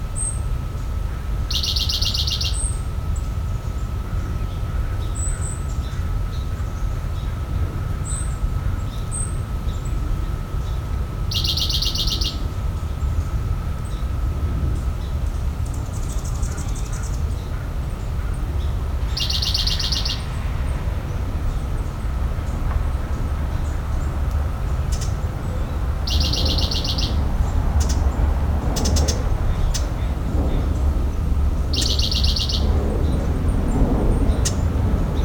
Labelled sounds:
Spotted Towhee (Pipilo maculatus)
- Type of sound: song